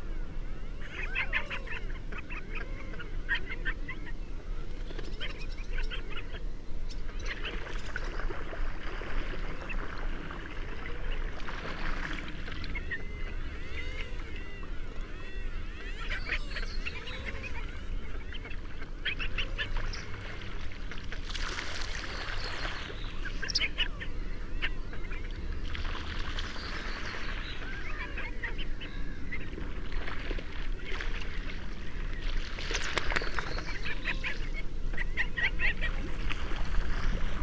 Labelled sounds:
Common Pochard (Aythya ferina)
- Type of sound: call